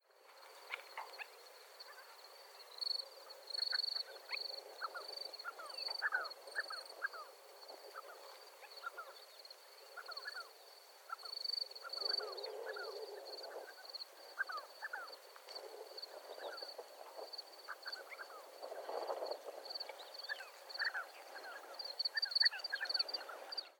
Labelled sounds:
Spotted Sandgrouse (Pterocles senegallus)
- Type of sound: flight call
- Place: Bir Anzerane road, Morocco
- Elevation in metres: 50
- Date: 2019-02-25 10:00
- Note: About 15 birds calling while flying. Recording equipment: Olympus LS-12 + Sennheiser ME66